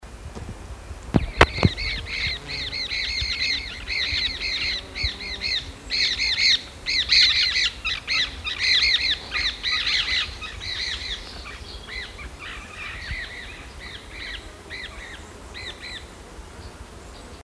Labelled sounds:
Santa Marta Parakeet (Pyrrhura viridicata)
- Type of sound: flight call, flight calls of group
- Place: Magdalena: San Lorenzo ridge, Sierra Nevada de Santa Marta, Colombia
- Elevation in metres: 2200
- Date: 2007-02-02 09:20